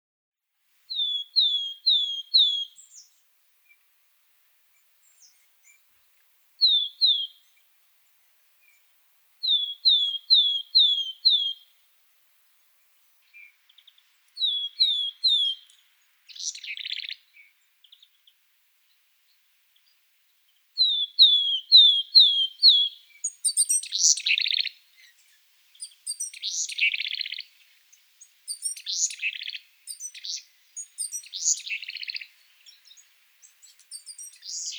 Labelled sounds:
Willow Tit (Poecile montanus)
- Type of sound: call, song
- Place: Ringsaker, Hedmark, Norway
- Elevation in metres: 150
- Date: 2014-02-25 15:00